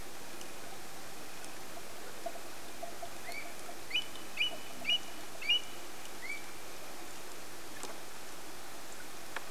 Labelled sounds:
Eurasian Stone-curlew (Burhinus oedicnemus)
- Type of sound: nocturnal flight call
- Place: Sare, Pyrénées-Atlantiques, Nouvelle-Aquitaine, France
- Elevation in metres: 440
- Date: 2022-10-07 4:04
- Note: Projet "Vol de nuit" - LPO France